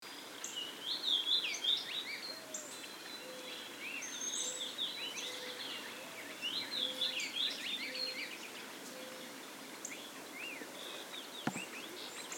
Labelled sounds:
Red Fox Sparrow (Passerella iliaca)
- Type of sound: song
- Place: Miesville Ravine Park Reserve, Goodhue County, Minnesota, United States
- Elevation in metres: 220
- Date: 2014-04-18 07:15
- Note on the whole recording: Seemed to come from relatively low in dense vegetation. Overcast and cold. Recorded with homemade parabolic reflector and Sony PCM-M10. HPF